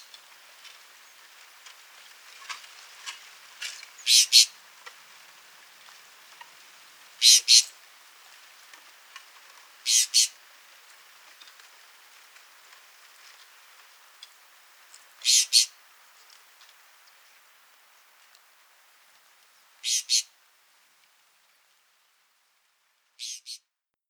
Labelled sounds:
Yellow-billed Shrike (Corvinella corvina)
- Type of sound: alarm call